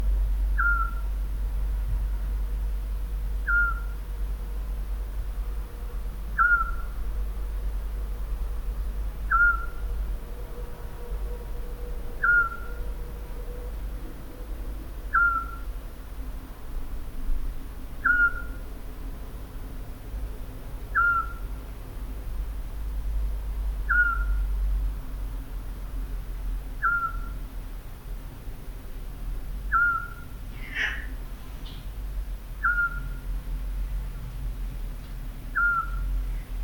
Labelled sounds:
Eurasian Scops Owl (Otus scops)
- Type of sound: song
- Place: Trento, Trentino, Trentino-Alto Adige, Italy
- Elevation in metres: 600
- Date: 2022-05-01 21:40